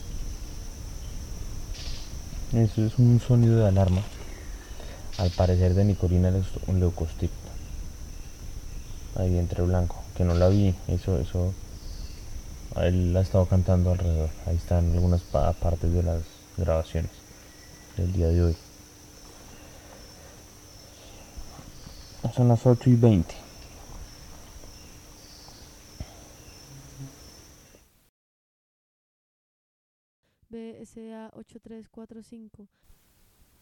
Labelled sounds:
White-breasted Wood Wren (Henicorhina leucosticta)
- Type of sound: call